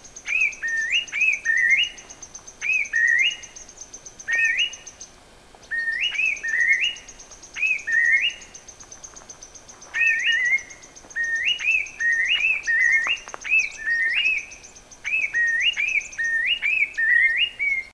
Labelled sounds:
Mount Victoria Babax (Pterorhinus woodi)
- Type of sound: song